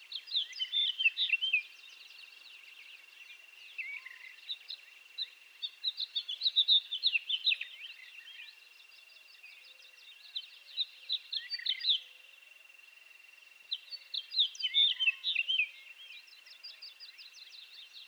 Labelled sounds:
House Finch (Haemorhous mexicanus)